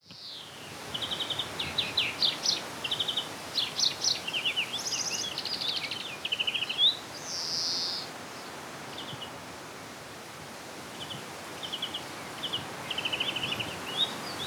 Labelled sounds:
European Greenfinch (Chloris chloris)
- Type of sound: song
- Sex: male
- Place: Ribeira do Almagem Zona Norte, Tavira, Faro, Portugal
- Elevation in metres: 10
- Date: 2020-05-09 11:10